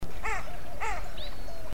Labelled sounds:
Ring-necked Duck (Aythya collaris)
- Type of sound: flight call
- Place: Rio La Purisima above San Isidro, Baja Sur, Mexico
- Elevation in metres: 100
- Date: 2007-03-16 07:40
- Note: female taking off from river